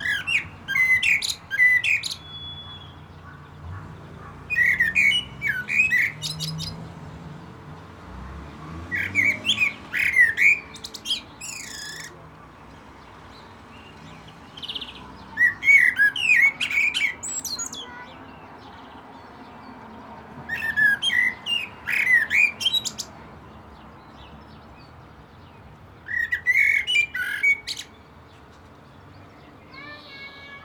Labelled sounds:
Common Blackbird (Turdus merula)
- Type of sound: song